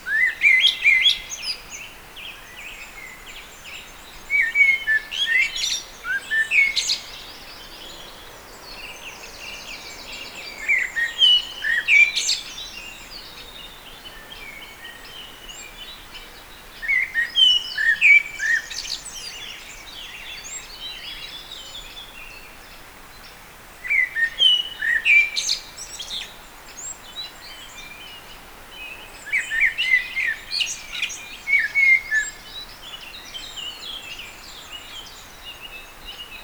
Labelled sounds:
Common Blackbird (Turdus merula)
- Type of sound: song